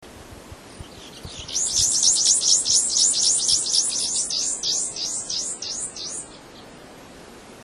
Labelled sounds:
Santa Marta Brushfinch (Atlapetes melanocephalus)
- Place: RNA El Dorado, Sierra de Santa Marta, Magdalena, Colombia
- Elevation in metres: 2550
- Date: 2006-09-03 7:55